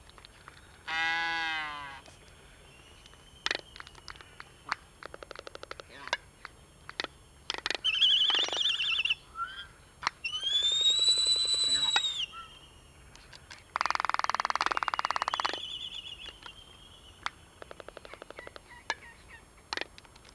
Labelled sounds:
Laysan Albatross (Phoebastria immutabilis)
- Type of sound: call